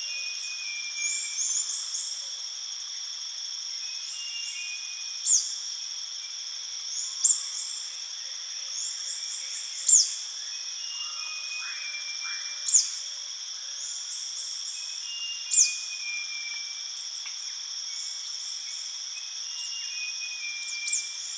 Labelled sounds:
Red-capped Flowerpecker (Dicaeum geelvinkianum)